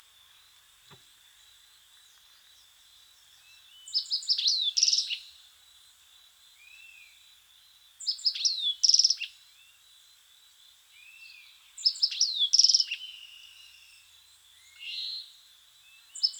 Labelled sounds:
Yellow-eyed Junco (Junco phaeonotus)
- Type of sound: call, song
- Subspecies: phaeonotus
- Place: San Juan Bautista Guelache, Oaxaca, Mexico
- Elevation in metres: 2200
- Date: 2022-06-05 08:48